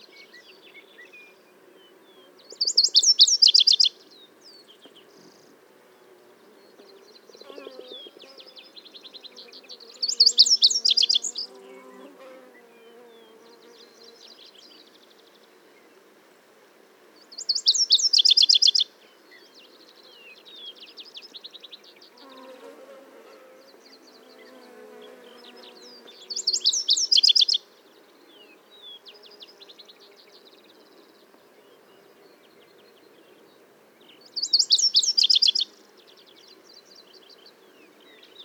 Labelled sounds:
Lazuli Bunting (Passerina amoena)
- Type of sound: song